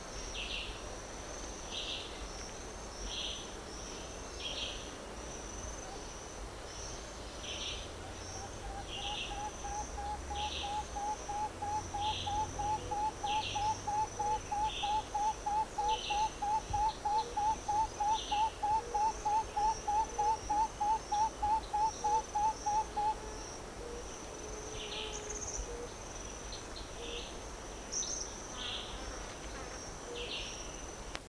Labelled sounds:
Spotted Bamboowren (Psilorhamphus guttatus)
- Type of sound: song